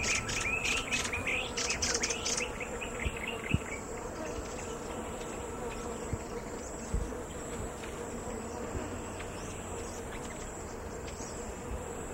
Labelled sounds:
Emperor Fairywren (Malurus cyanocephalus)
- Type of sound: song